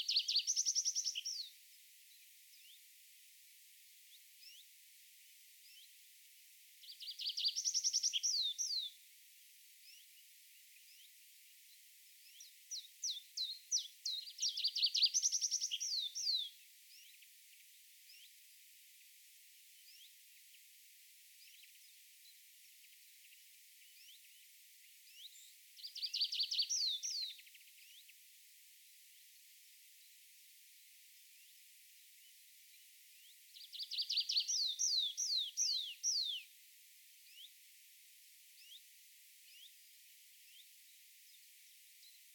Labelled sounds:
Tree Pipit (Anthus trivialis)